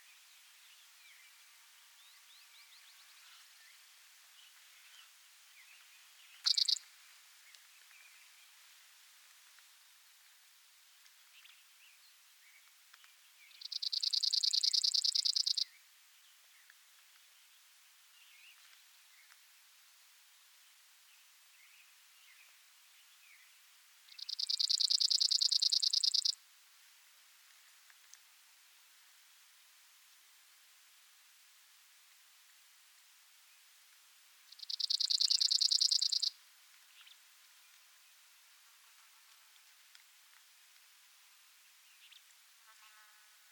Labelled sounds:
Brewer's Sparrow (Spizella breweri)
- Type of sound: song